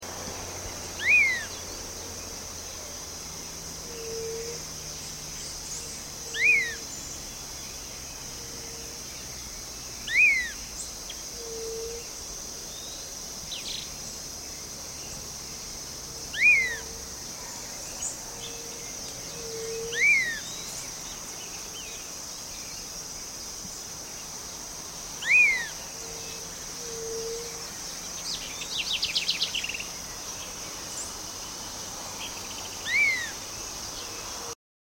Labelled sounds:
Large Elaenia (Elaenia spectabilis)
- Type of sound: call
- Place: Campo Mourão, estado do Paraná., Brazil
- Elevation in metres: 500
- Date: 2016-10-23 09:00